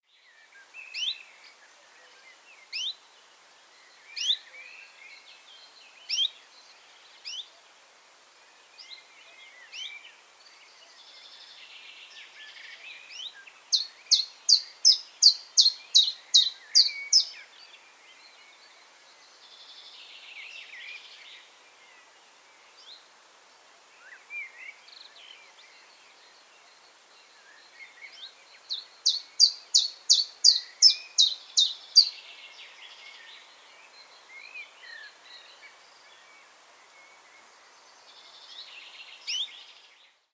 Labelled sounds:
Common Chiffchaff (Phylloscopus collybita)
- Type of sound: call, song
- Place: Ripe di Civitella, TE, Italy
- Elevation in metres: 700
- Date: 2016-05-22 18:30
- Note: A pair foraging on a cherry tree